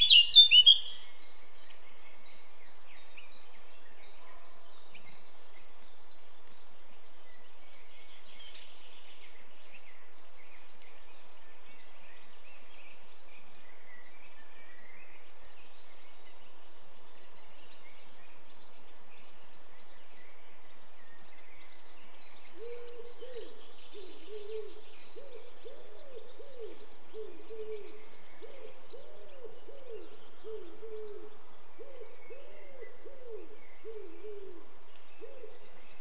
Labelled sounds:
Eurasian Blackcap (Sylvia atricapilla)
- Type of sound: song